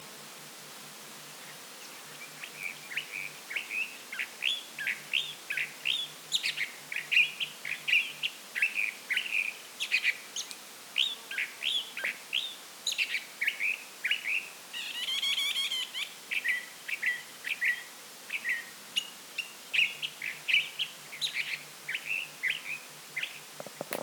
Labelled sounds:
California Thrasher (Toxostoma redivivum)
- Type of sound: song
- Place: Santa Margarita Ecological Reserve, Riverside County, United States
- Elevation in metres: 200
- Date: 2016-03-14 14:30
- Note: Same individual as XC307219. High pass filter (1000Hz, 6dB roll off). Amplified (25dB)